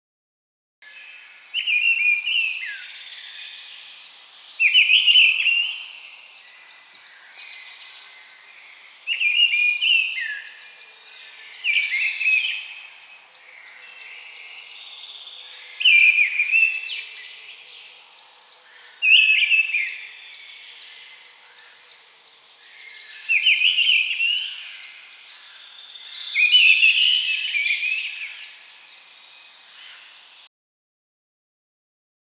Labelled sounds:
Mistle Thrush (Turdus viscivorus)
- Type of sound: song